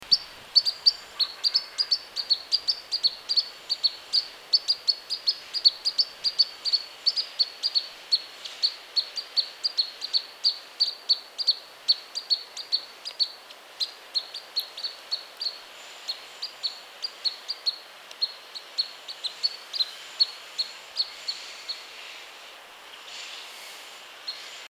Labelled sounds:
Pygmy Nuthatch (Sitta pygmaea)
- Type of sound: call
- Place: Mt Pinos, Ventura County, California, United States
- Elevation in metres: 2700
- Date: 2015-05-05 13:20
- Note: Same bird as XC408319